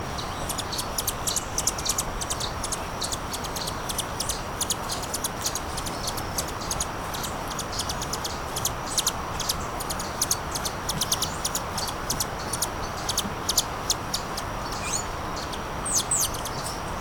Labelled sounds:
Little Woodstar (Chaetocercus bombus)
- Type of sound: call, flight call
- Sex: female, male
- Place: Cabanas Copalinga, Zamora, Zamora-Chinchipe, Ecuador
- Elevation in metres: 950
- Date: 2013-01-02 16:00
- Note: Foraging calls of an adult male. At the end of the cut an interaction call given by either male or female. The pair was foraging on Verbena flowers (Porter-weed) and interaction calls were produced when in display together